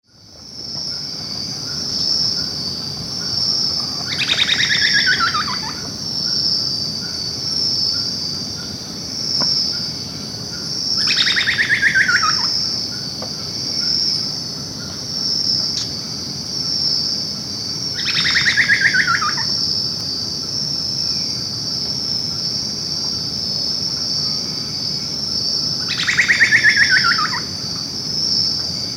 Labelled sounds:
Amazonian Barred Woodcreeper (Dendrocolaptes certhia)
- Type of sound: call, calls
- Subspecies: radiolatus
- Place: Morona-Santiago: e-slope Cord. de Cutucú: Uuntsuants, Ecuador
- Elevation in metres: 940
- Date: 2002-01-27 18:45